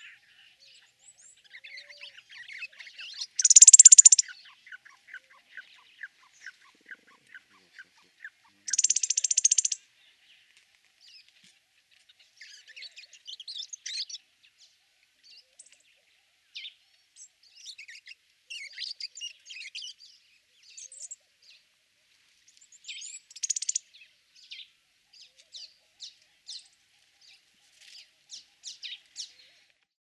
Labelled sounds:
Chestnut-crowned Sparrow-Weaver (Plocepasser superciliosus)